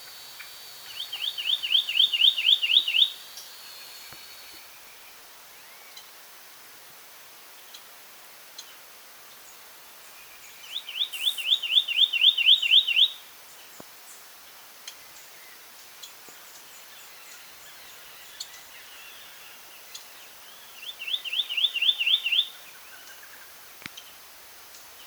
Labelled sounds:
Lemon-chested Greenlet (Hylophilus thoracicus)